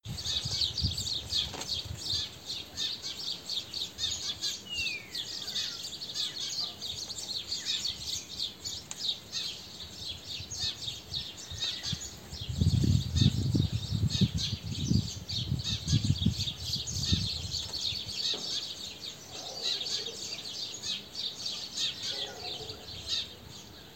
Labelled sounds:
Spotless Starling (Sturnus unicolor)
- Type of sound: call
- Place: Cuenca Alta del Manzanares (near Soto del Real), Madrid, Comunidad de Madrid, Spain
- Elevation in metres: 950
- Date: 2020-05-22 13:31